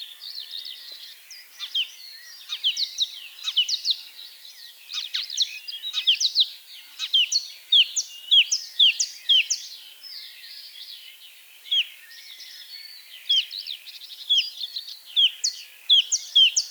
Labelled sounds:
Marsh Warbler (Acrocephalus palustris)